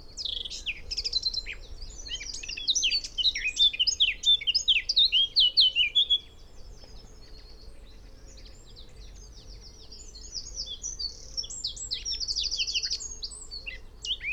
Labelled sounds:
Eurasian Blackcap (Sylvia atricapilla)
- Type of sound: song